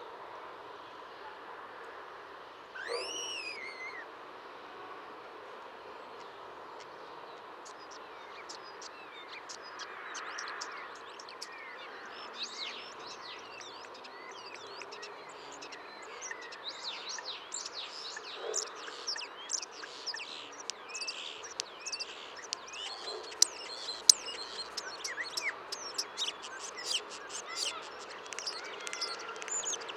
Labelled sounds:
Spotless Starling (Sturnus unicolor)
- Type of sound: song